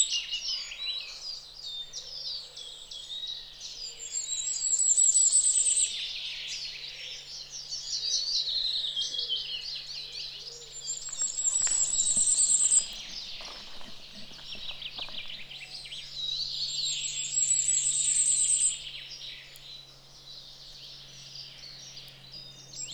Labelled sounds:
Common Firecrest (Regulus ignicapilla)
- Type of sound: song